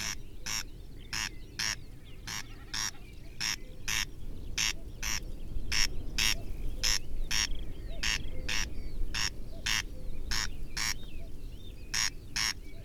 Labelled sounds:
Corn Crake (Crex crex)
- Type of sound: song